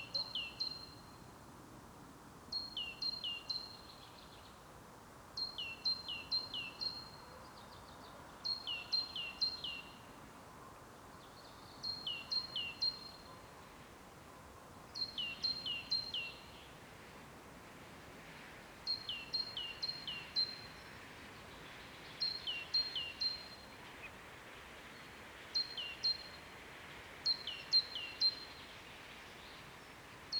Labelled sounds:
Great Tit (Parus major)
- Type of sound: song